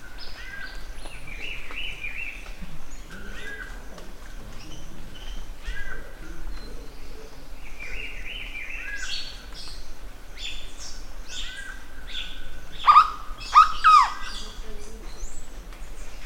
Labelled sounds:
Hooded Berryeater (Carpornis cucullata)
- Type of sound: song